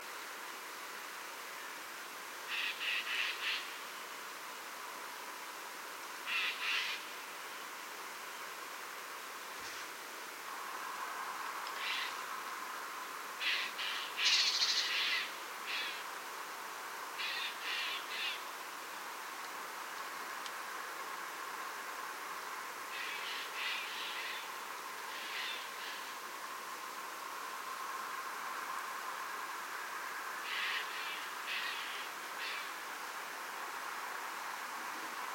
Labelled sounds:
Eurasian Jay (Garrulus glandarius)
- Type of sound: call
- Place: Straumsbukta SNI, Norway
- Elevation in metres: 10
- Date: 2017-11-05 11:00
- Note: Zoom H5 Telinga stereo Pro-X, -1C and clear skies no wind. Distant bird